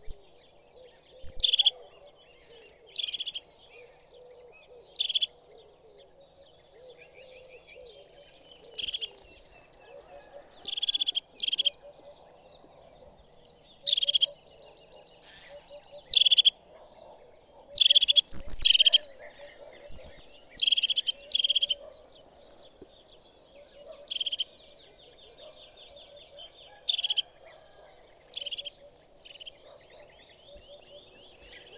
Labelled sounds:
European Crested Tit (Lophophanes cristatus)